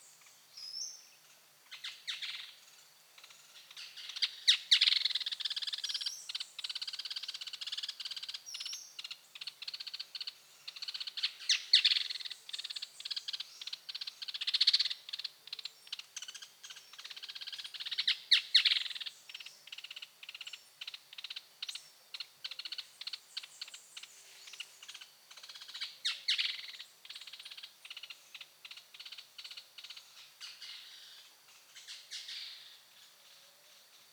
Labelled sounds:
Striated Softtail (Thripophaga macroura)
- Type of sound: song
- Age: adult
- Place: Itaju do Colônia, Bahia, Brazil
- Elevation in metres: 600
- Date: 2021-07-05 10:00